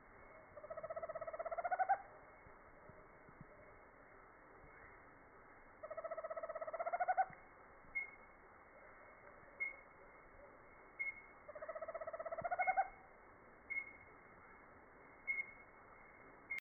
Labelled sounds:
Tropical Screech Owl (Megascops choliba)
- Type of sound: song